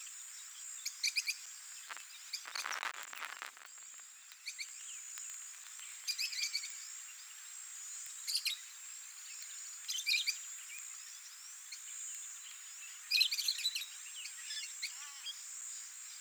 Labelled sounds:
Rosy-faced Lovebird (Agapornis roseicollis)
- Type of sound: call